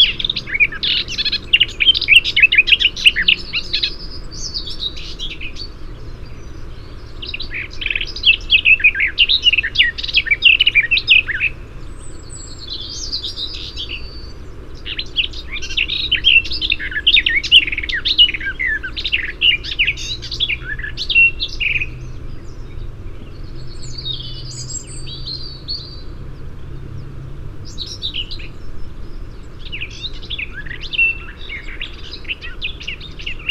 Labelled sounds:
Garden Warbler (Sylvia borin)
- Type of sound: song